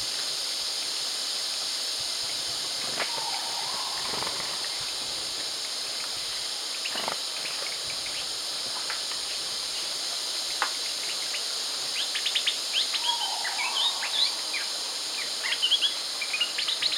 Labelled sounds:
Grey-bellied Bulbul (Ixodia cyaniventris)
- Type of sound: song